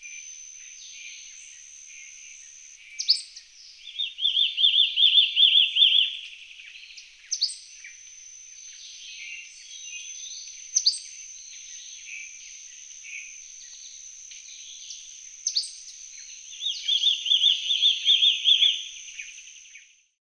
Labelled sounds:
Lemon-chested Greenlet (Hylophilus thoracicus)
- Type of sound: song